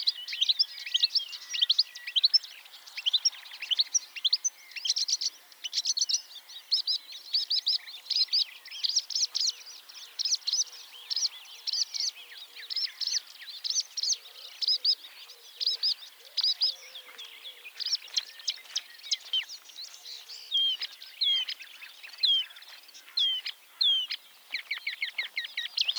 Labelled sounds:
Marsh Warbler (Acrocephalus palustris)